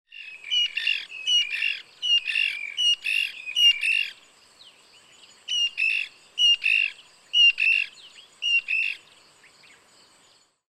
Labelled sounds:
Striped Kingfisher (Halcyon chelicuti)
- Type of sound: call
- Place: Tujering, Gambia
- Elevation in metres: 20
- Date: 2018-06-25 06:30